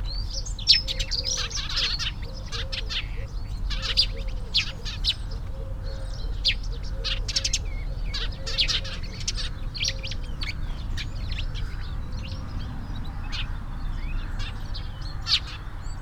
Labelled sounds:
Eurasian Tree Sparrow (Passer montanus)
- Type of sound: call